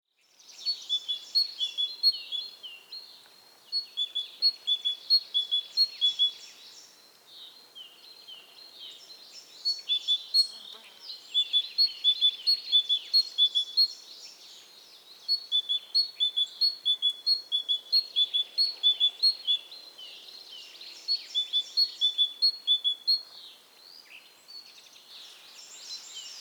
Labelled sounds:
Great Tit (Parus major)
- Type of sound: song
- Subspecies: intermedius
- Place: Darkesh, Maneh Va Samalqan, North Khorasan Province, Iran
- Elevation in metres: 1600
- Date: 2022-04-29 11:30
- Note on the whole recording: Same bird as XC744211 and XC744212. High-pass filtered. sd702 + me66